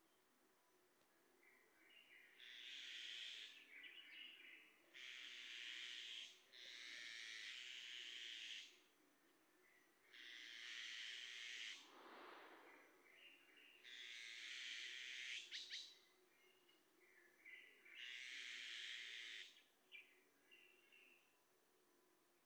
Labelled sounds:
Azure-winged Magpie (Cyanopica cyanus)